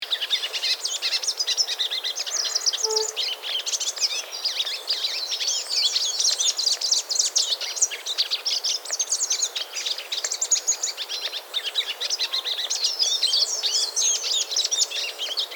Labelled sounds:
Grey Seedeater (Sporophila intermedia)
- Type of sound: song
- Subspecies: anchicayae
- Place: El 18, Valle del Cauca, Colombia
- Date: 2008-07-17 10:00